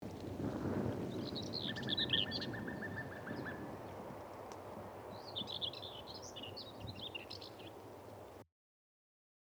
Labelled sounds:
Common Cuckoo (Cuculus canorus)
- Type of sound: call
- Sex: female
- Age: adult
- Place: Schoorl, Bergen, Noord-Holland, Netherlands
- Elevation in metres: 10
- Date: 2021-06-01 10:30
- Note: duinen, laag struikgewas, zonnig, 25 graden C, westenwind 3